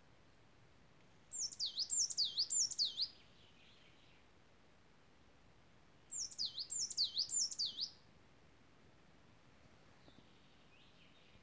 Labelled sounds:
Coal Tit (Periparus ater)
- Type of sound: song